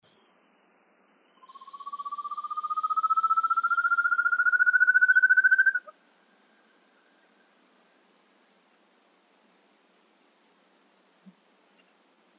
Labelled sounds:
Rufous-tailed Antthrush (Chamaeza ruficauda)
- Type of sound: song
- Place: Urupema, Santa Catarina, Brazil
- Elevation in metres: 1400
- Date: 2013-01-15 08:00